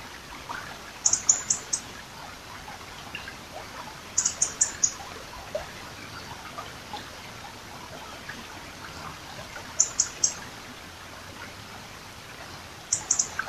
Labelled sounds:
European Robin (Erithacus rubecula)
- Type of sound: call